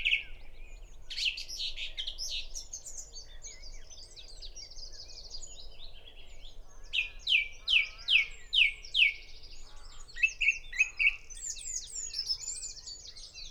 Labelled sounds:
Song Thrush (Turdus philomelos)
- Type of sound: song